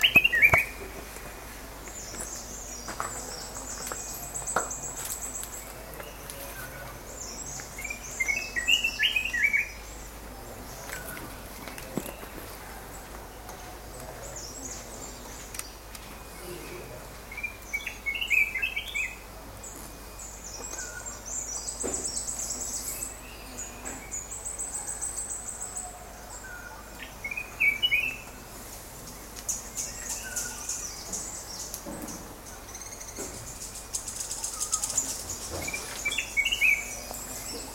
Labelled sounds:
Flame-throated Bulbul (Rubigula gularis)
- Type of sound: song
- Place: Molem National Park, Goa, India
- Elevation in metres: 100
- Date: 2013-03-08 09:00